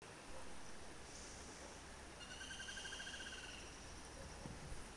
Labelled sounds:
Rufous Woodpecker (Micropternus brachyurus)
- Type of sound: call
- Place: Fuzhou, Fujian, China
- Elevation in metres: 50
- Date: 2023-01-20 06:38